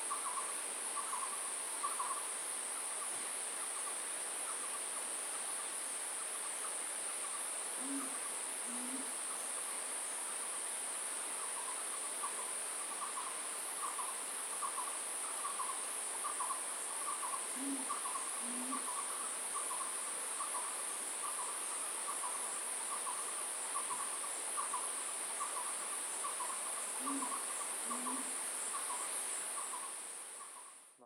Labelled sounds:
Mountain Imperial Pigeon (Ducula badia)
- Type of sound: song